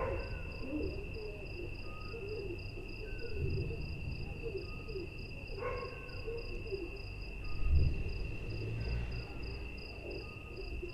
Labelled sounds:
Eurasian Scops Owl (Otus scops)
- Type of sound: song